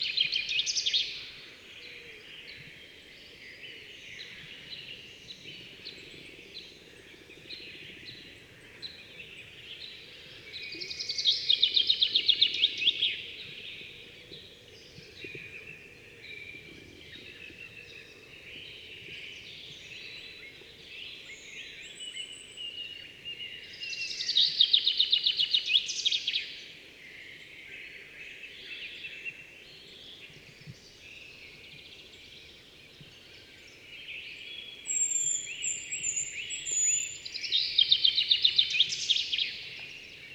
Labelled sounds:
Hazel Grouse (Tetrastes bonasia)
- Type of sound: song